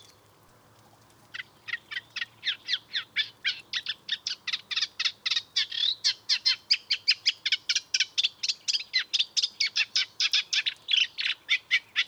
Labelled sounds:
Eurasian Reed Warbler (Acrocephalus scirpaceus)
- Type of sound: song